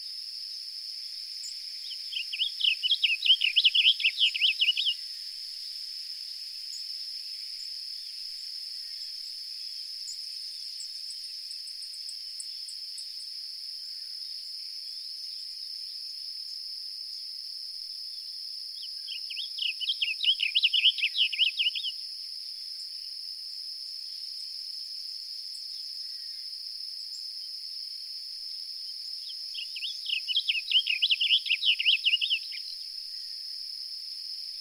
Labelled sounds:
Blue Grosbeak (Passerina caerulea)
- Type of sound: song
- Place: Sewanee, Franklin County, Tennessee, United States
- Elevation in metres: 580
- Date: 2007-06-07 06:05